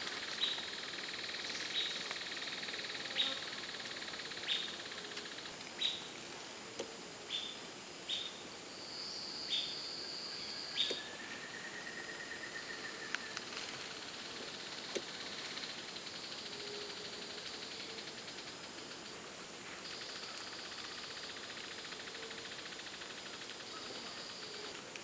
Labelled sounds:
Olivaceous Woodcreeper (Sittasomus griseicapillus)